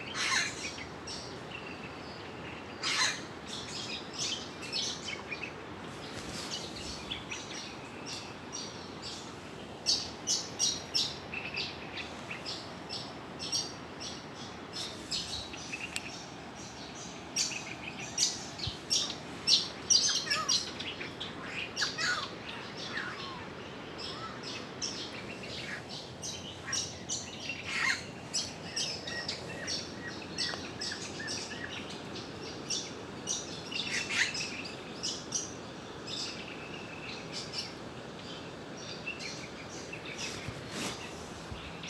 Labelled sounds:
Helmeted Friarbird (Philemon buceroides)
- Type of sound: call